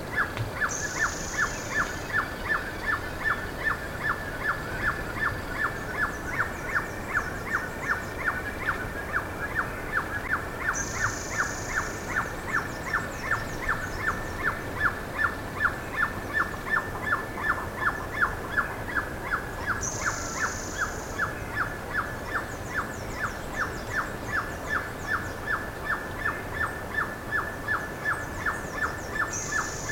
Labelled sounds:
Andean Guan (Penelope montagnii)
- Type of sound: call